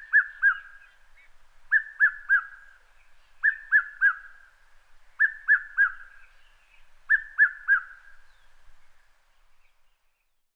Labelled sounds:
Red-chested Cuckoo (Cuculus solitarius)
- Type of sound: song